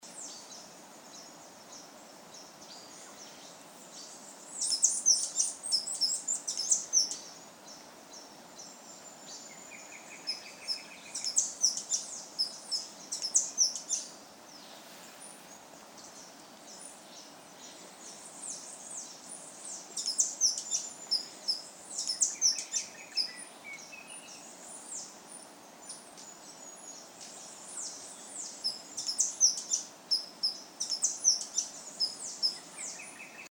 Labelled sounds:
Golden-tailed Sapphire (Chrysuronia oenone)
- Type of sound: song
- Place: Pava Negra Nature Reserve - Florencia, Caquetá., Colombia
- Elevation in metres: 1400
- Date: 2021-11-05 10:30